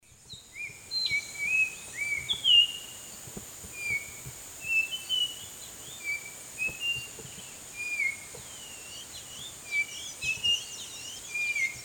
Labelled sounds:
Yellow-backed Oriole (Icterus chrysater)
- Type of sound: call
- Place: Darien, El Salto Trail (28 km on road SE Meteti), Panama
- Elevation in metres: 30
- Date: 2012-03-11